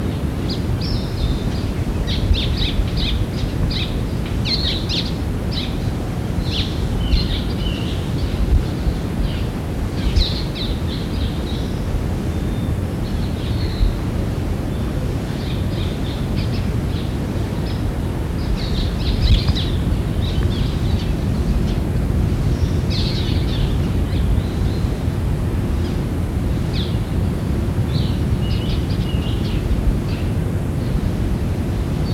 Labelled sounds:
Kosrae White-eye (Zosterops cinereus)
- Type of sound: call
- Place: Pacific Tree Lodge, Mangroves, Kosrae, Federated States of Micronesia, Micronesia
- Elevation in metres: 5
- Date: 2008-10-08 5:40